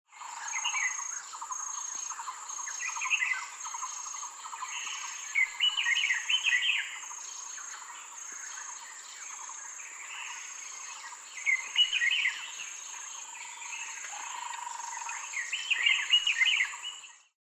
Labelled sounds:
Red-whiskered Bulbul (Pycnonotus jocosus)
- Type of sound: song
- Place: Manas National Park, Assam, India
- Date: 2018-04-09 18:00